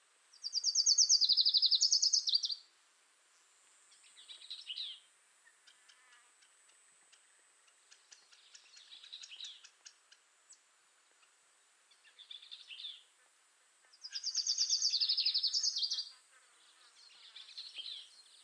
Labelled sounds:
Lucy's Warbler (Leiothlypis luciae)
- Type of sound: song